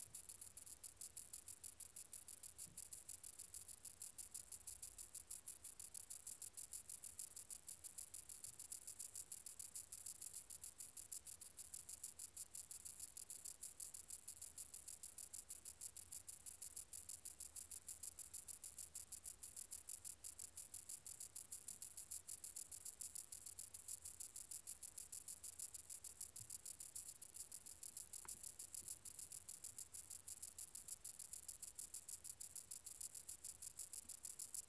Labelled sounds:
Stripe-winged Grasshopper (Stenobothrus lineatus)
- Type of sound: courtship song